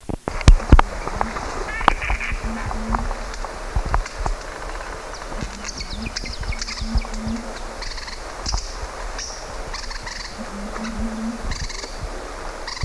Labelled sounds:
Brown-capped Fantail (Rhipidura diluta)
- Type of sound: call
- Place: Flores, Ruteng, Indonesia
- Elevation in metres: 1350
- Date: 1997-08-12
- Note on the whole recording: Aggitated pair